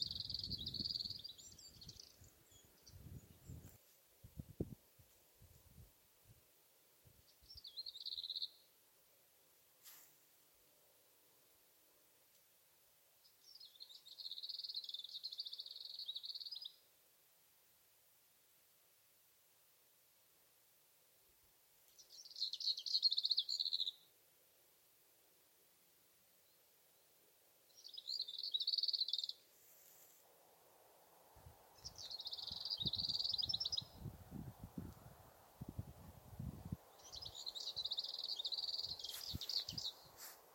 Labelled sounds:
Marmora's Warbler (Curruca sarda)
- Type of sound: song